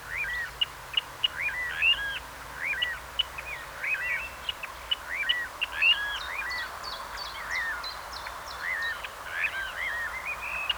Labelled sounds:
Little Ringed Plover (Charadrius dubius)
- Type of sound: call